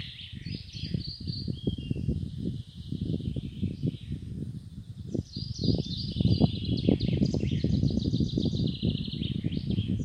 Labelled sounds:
European Pied Flycatcher (Ficedula hypoleuca)
- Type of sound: song